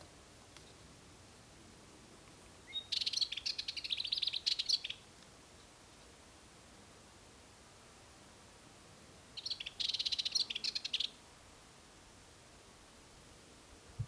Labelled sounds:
Rüppell's Warbler (Curruca ruppeli)
- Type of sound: song
- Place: Mount Ymittos, Greece
- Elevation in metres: 800
- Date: 2019-05-02 11:00